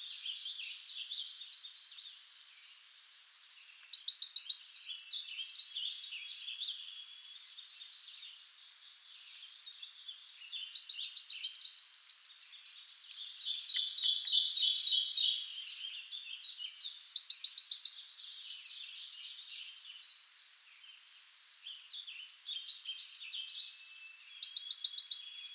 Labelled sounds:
Ovenbird (Seiurus aurocapilla)
- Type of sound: song